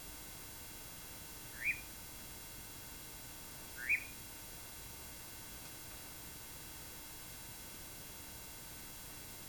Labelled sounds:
European Nightjar (Caprimulgus europaeus)
- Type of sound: nocturnal flight call
- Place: Albussac, Corrèze, Nouvelle-Aquitaine, France
- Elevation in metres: 440
- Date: 2020-06-30 04:03
- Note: crie à deux reprises